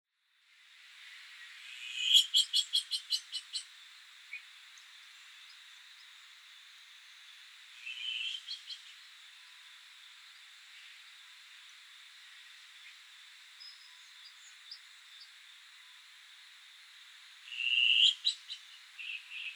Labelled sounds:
Azure-winged Magpie (Cyanopica cyanus)
- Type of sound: call
- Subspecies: cyanus
- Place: Square Park, Shanghai, China
- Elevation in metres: 20
- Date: 2021-07-01 15:00